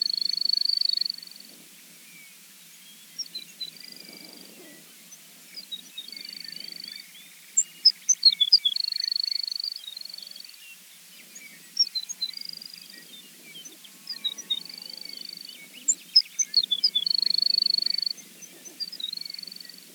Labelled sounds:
Baird's Sparrow (Centronyx bairdii)
- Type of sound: song